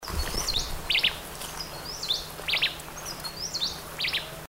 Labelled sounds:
Cabanis's Wren (Cantorchilus modestus)
- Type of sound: song
- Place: La Laguna Lodge, Lake Atitlan, Guatemala
- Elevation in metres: 1600
- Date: 2013-03-09 08:00
- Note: Two birds below us in dry forest vegetation